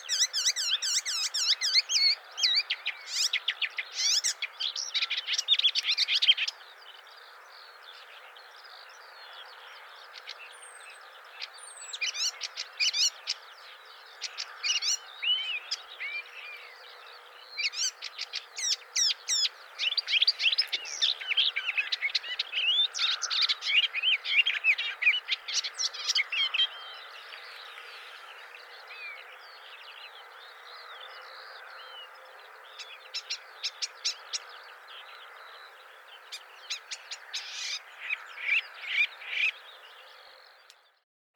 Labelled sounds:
Icterine Warbler (Hippolais icterina)
- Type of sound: song